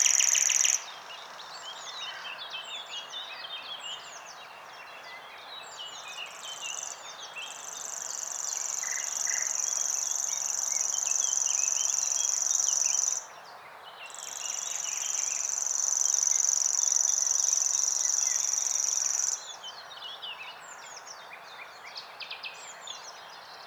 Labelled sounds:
Common Grasshopper Warbler (Locustella naevia)
- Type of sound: song